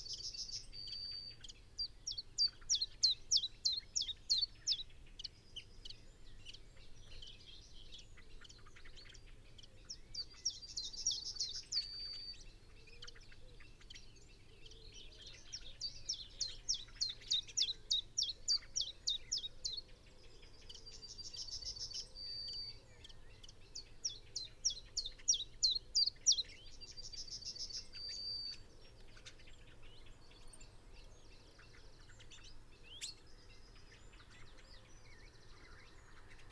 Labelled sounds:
Common Chiffchaff (Phylloscopus collybita)
- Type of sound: song